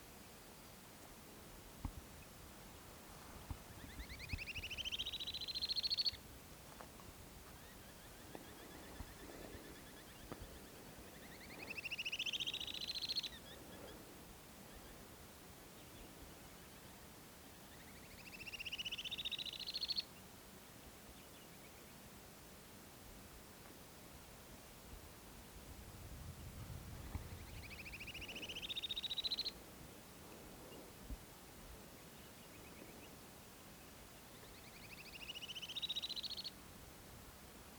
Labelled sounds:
White-chinned Thistletail (Asthenes fuliginosa)
- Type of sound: song